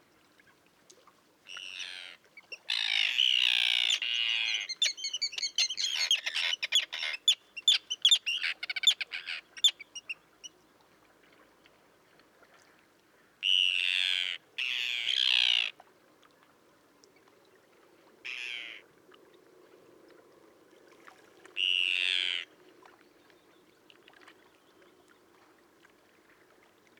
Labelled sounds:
Arctic Tern (Sterna paradisaea)